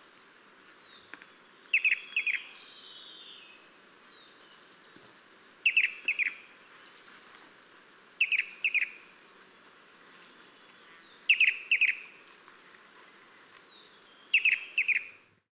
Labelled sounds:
Collared Grosbeak (Mycerobas affinis)
- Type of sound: call